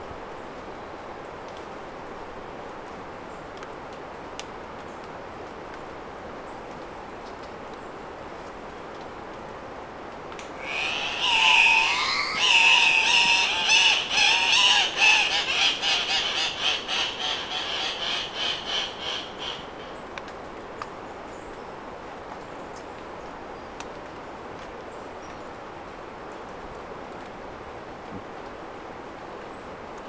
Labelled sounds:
Andean Cock-of-the-rock (Rupicola peruvianus)
- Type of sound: song
- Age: adult
- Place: Nanegalito (near Tandayapa), Distrito Metropolitano de Quito, Pichincha, Ecuador
- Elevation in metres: 1800
- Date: 2023-02-09 06:51
- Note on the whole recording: Cloud forest, lek at dawn